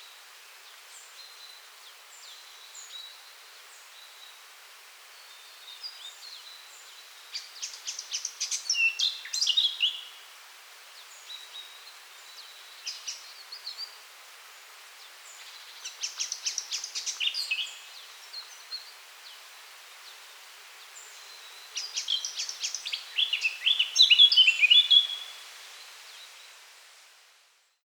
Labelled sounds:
Eurasian Blackcap (Sylvia atricapilla)
- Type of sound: song